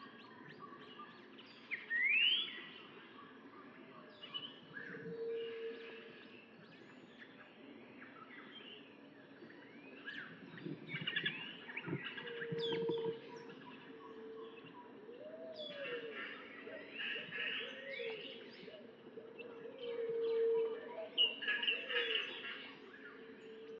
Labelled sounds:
Red-billed Pigeon (Patagioenas flavirostris)
- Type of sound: song